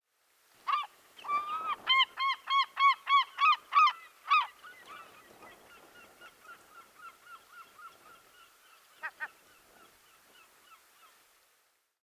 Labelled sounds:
European Herring Gull (Larus argentatus)
- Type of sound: call
- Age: adult
- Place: Oudeschild, Texel, Noord-Holland, Netherlands
- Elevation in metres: 0
- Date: 2022-08-15 12:00